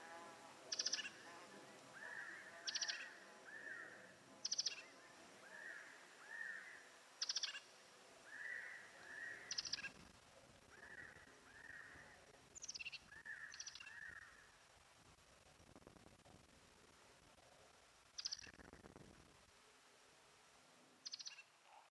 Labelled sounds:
Juniper Titmouse (Baeolophus ridgwayi)
- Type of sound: call